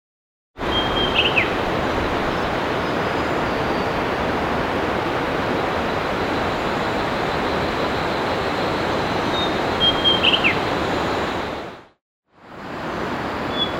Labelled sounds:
Grey-bellied Tesia (Tesia cyaniventer)
- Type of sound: song
- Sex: male
- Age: adult
- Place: Rimchu-Damji trek, Jigme Dorji NP, Punakha, Bhutan
- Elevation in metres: 1800
- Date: 1994-05-22 09:30
- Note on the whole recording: Cuts 1&2 are natural, bird then reacted vigorously to playback. From 1500 m. to 1750 m., we left Slaty-bellied Tesia's altitudinal range and entered Gray-bellied's